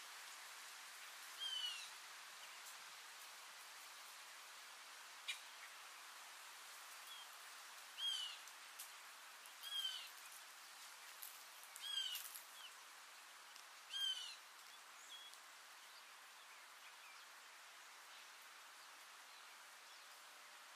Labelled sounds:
Spot-breasted Oriole (Icterus pectoralis)